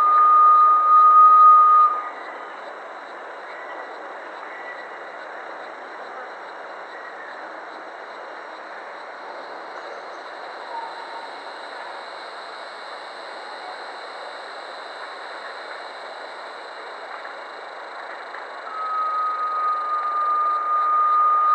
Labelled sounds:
Black-crowned Pitta (Erythropitta ussheri)
- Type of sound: song